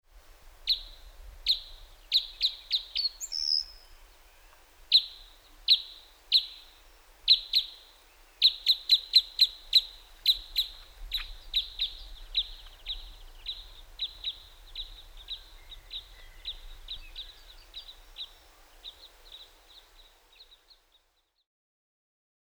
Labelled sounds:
Red Crossbill (Loxia curvirostra)
- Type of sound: flight call
- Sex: male
- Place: Gmina Lipowiec Kościelny, mławski, mazowieckie, Poland
- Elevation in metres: 170
- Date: 2017-03-22 09:30
- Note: Adult male in the larch woods